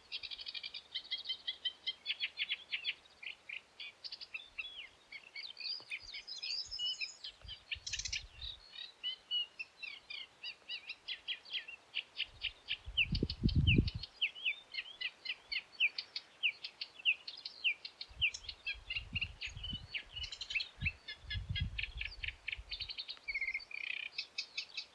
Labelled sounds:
Eurasian Reed Warbler (Acrocephalus scirpaceus)
- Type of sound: song